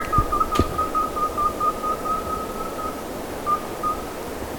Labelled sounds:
Northern Saw-whet Owl (Aegolius acadicus)
- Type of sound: call
- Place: Buckhorn Campground, San Gabriel Mountains, Los Angeles County, California, United States
- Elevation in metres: 2000
- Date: 2018-02-09 21:41